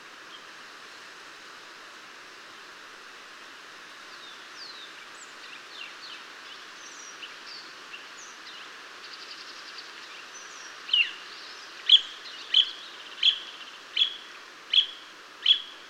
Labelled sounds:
Lesser Honeyguide (Indicator minor)
- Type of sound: song